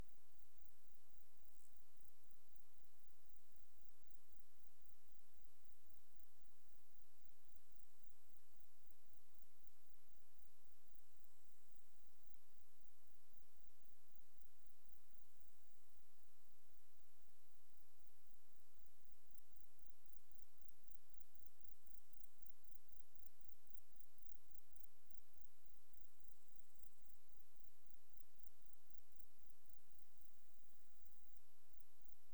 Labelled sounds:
Grey Bush-Cricket (Platycleis albopunctata)
- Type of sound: calling song
- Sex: male
- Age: adult
- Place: (Aragon - Huesca); French-Spanish border; Frontera del Portalet, 9-VIII-2020 – loc 2, Spain
- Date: 2020-08-09 15:42